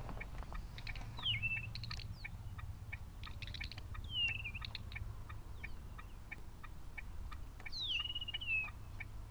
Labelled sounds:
Desert Wheatear (Oenanthe deserti)
- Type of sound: song
- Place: Taghjijt, Province de Guelmim, Guelmim-Oued Noun, Morocco
- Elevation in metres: 600
- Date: 2024-03-04 14:00